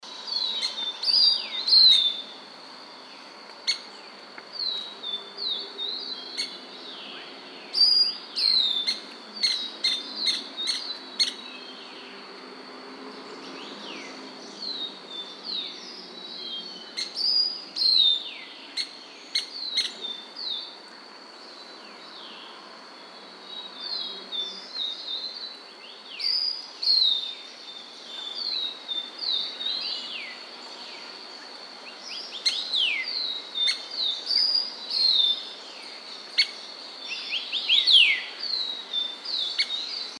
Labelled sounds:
Grey-capped Pygmy Woodpecker (Yungipicus canicapillus)
- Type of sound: call
- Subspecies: kaleensis
- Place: Kwanghua (nr Fireflies), Zhuqi Township, Chiayi County, Taiwan
- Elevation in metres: 1200
- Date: 2014-05-03 10:50